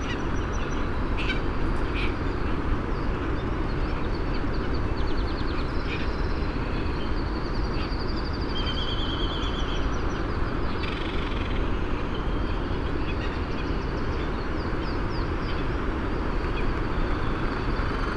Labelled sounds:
Black Noddy (Anous minutus)